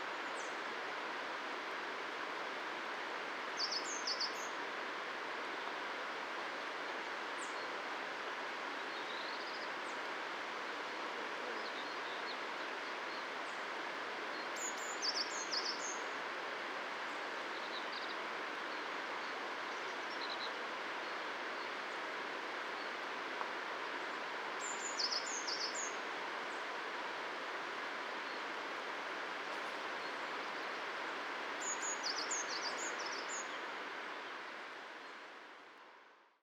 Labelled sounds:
Great Tit (Parus major)
- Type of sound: song